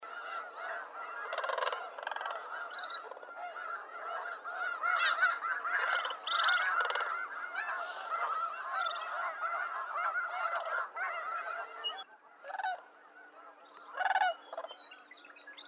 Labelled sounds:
Sandhill Crane (Antigone canadensis)
- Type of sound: call, flight call
- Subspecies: tabida
- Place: Sonny Bono Salton Sea NWR--Unit 1, Imperial County, California, United States
- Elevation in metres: -70
- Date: 2019-02-06 07:04
- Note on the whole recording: Greater; flock calls then a single bird in flight